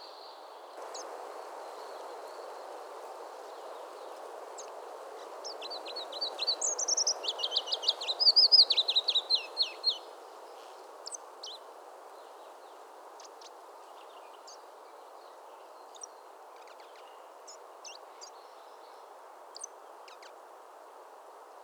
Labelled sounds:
Pallas's Leaf Warbler (Phylloscopus proregulus)
- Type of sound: song